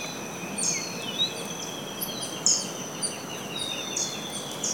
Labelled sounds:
White-bellied Antbird (Myrmeciza longipes)
- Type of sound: song
- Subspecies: longipes
- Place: Nunchía, Casanare, Colombia
- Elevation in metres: 420
- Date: 2012-02-18 07:45